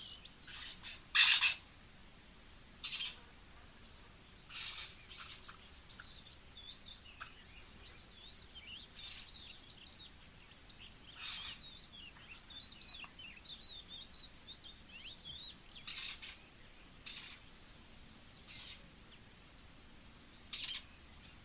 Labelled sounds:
Lesser Kestrel (Falco naumanni)